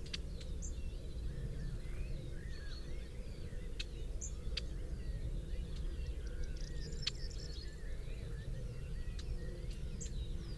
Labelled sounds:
Long-tailed Tit (Aegithalos caudatus)
- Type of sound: call